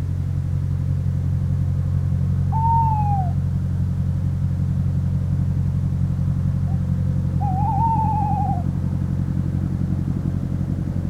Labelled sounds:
Tawny Owl (Strix aluco)
- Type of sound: song